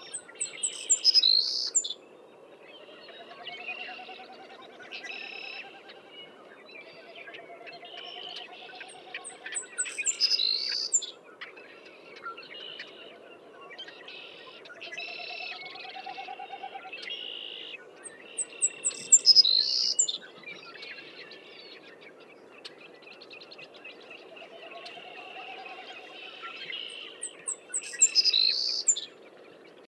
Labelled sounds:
Savannah Sparrow (Passerculus sandwichensis)
- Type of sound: song